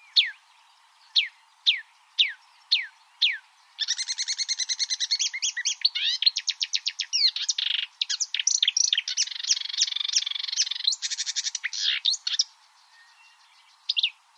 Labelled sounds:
Marsh Warbler (Acrocephalus palustris)
- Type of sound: song